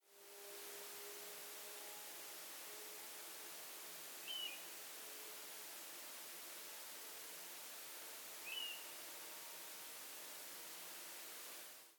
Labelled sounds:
European Golden Plover (Pluvialis apricaria)
- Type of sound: nocturnal flight call
- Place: Maresme (near El Masnou), Barcelona, Catalunya, Spain
- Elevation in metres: 40
- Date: 2020-12-04 23:30
- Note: Nocturnal flight call of an unidentified bird: stone curlew? golden plover? Recorded in the centre of a little town 500 meters from the sea shore